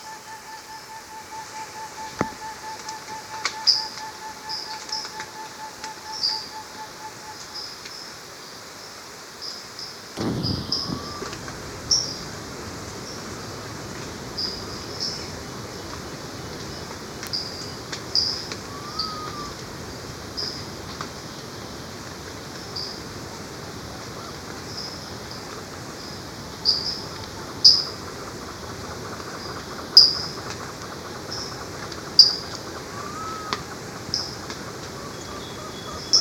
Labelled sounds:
Rufescent Screech Owl (Megascops ingens)